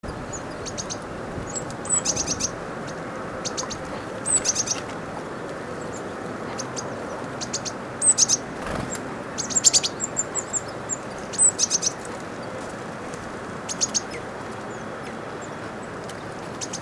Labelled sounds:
Eurasian Blue Tit (Cyanistes caeruleus)
- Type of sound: call
- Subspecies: orientalis
- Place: Cheboksary, gorod Cheboksary, Республика Чувашская - Чувашия, Russian Federation
- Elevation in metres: 190
- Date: 2015-02-22 10:30